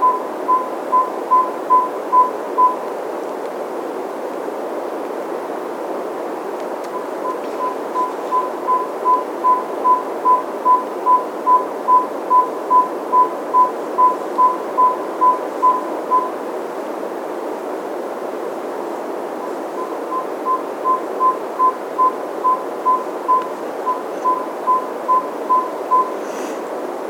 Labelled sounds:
Northern Saw-whet Owl (Aegolius acadicus)
- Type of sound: song